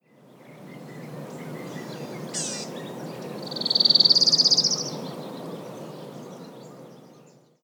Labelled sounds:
Blue-grey Gnatcatcher (Polioptila caerulea)
- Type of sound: call
- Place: Santa Barbara, California, Inspiration Point Trail, United States
- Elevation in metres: 300
- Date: 2018-04-23 08:21